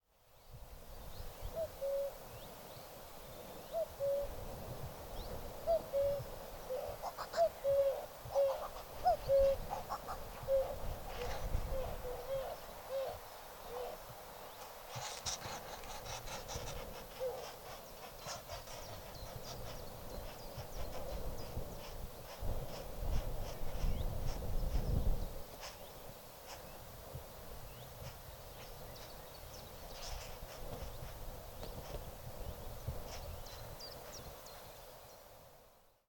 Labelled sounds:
Common Cuckoo (Cuculus canorus)
- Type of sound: call, flight call, song
- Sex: male
- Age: adult
- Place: Arrondissement d'Orléans (near Traînou), Loiret, Centre-Val de Loire, France
- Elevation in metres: 130
- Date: 2024-04-02 09:00
- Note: Jousting between 2 males